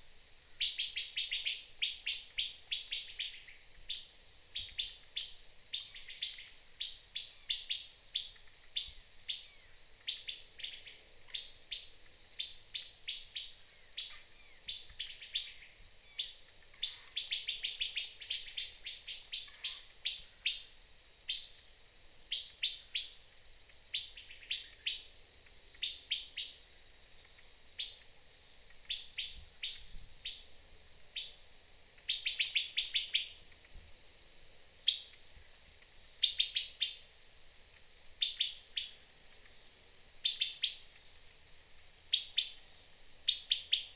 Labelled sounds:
Wood Thrush (Hylocichla mustelina)
- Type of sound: call